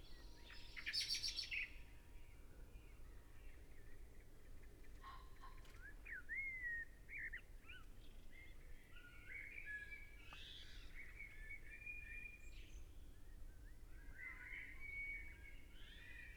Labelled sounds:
Common Blackbird (Turdus merula)
- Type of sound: song